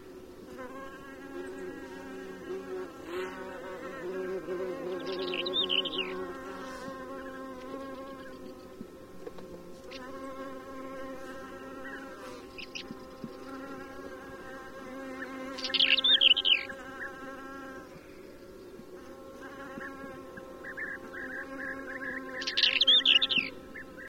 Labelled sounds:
Western Black-eared Wheatear (Oenanthe hispanica)
- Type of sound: song